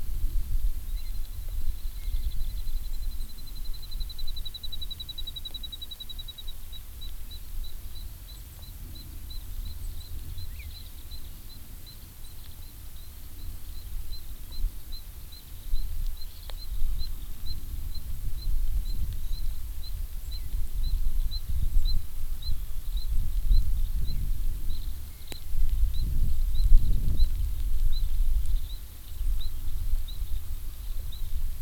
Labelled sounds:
Dwarf Tinamou (Taoniscus nanus)
- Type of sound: call
- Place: Parque Nacional Serra da Canastra, São Roque de Minas, MG, Brazil
- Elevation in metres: 1100
- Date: 2017-01-01 05:00
- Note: Recorder: Songmeter SM2+ / Microphone: SMX-II / Amplified by factor 6.0 with Raven Pro 1.6 software. Data used in the recorder's undergraduate thesis. Universidade Federal do Rio Grande do Norte, Brazil. Part of the sound collection of the Laboratory of Bioacoustics (LaB), UFRN, Brazil